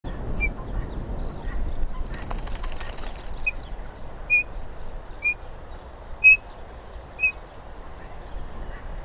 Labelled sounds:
Black-winged Kite (Elanus caeruleus)
- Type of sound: call, flight call
- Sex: female, male
- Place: espartinas, sevilla, andalucía, Spain
- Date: 2017-01-13